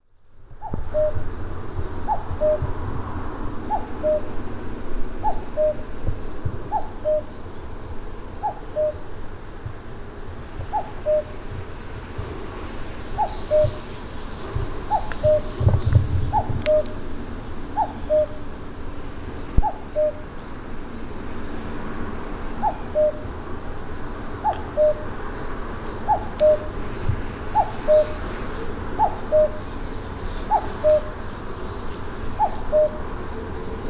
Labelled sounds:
Common Cuckoo (Cuculus canorus)
- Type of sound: call
- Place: Gwangju, Gwangju, South Korea
- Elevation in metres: 240
- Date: 2020-06-06 11:30